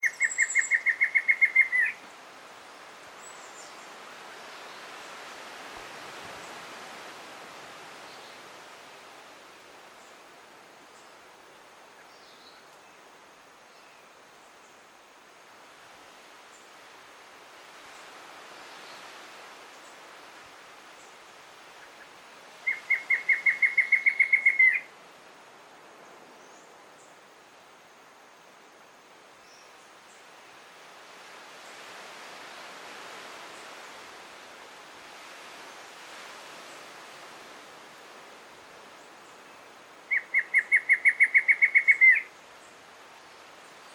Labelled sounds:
Black-hooded Antshrike (Thamnophilus bridgesi)
- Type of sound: song
- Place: Bahía Drake, Provincia de Puntarenas, Costa Rica
- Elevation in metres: 20
- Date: 2020-01-18 07:00